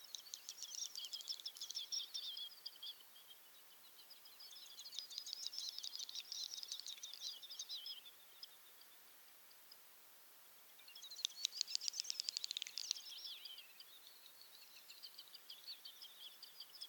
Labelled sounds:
Great Snipe (Gallinago media)
- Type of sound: song